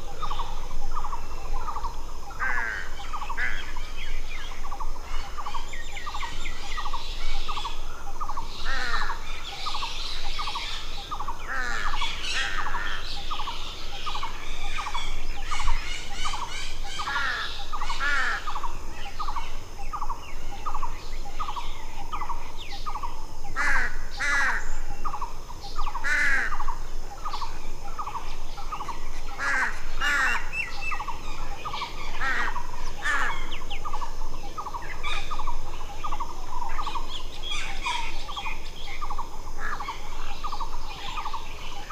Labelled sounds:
Eastern Jungle Crow (Corvus levaillantii)
- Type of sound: call